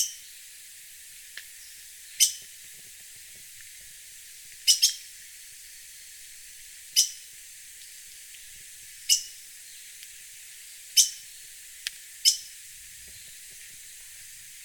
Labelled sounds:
Blue-black Grosbeak (Cyanoloxia cyanoides)
- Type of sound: call